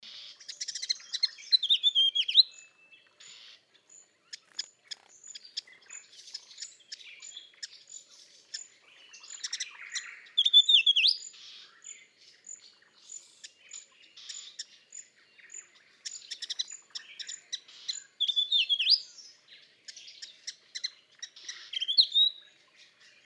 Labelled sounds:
Livingstone's Flycatcher (Erythrocercus livingstonei)
- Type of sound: song
- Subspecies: livingstonei
- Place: Gwabi River Lodge, Chirundu, Southern Province, Zambia
- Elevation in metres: 400
- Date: 2021-12-24